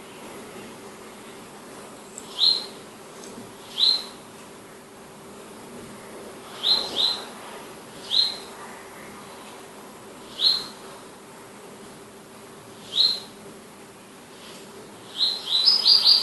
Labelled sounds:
Palestine Sunbird (Cinnyris osea)
- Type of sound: call